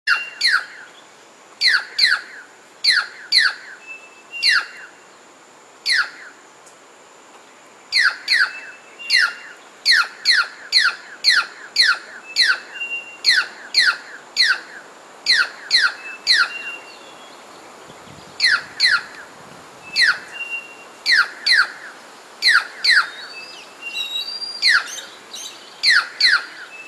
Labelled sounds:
Black-chested Jay (Cyanocorax affinis)
- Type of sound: aberrant
- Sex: male, uncertain
- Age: adult
- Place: Andes (near Acurigua), Colina, Falcón, Venezuela
- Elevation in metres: 380
- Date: 2018-04-20 09:30